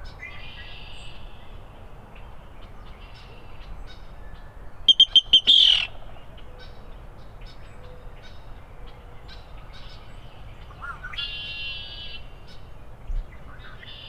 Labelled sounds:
Virginia Rail (Rallus limicola)
- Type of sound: call